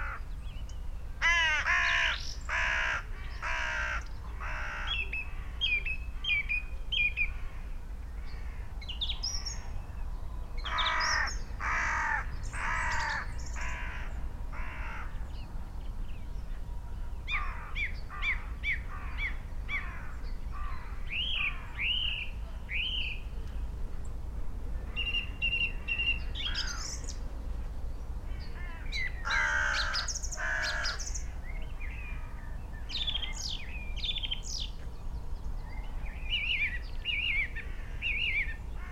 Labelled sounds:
Carrion Crow (Corvus corone)
- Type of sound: flight call